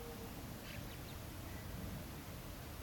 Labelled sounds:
Ring Ouzel (Turdus torquatus)
- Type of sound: flight call, nachtelijke opname
- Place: Hasselt, Zwartewaterland, Overijssel, Netherlands
- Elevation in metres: 0
- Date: 2019-10-06 03:00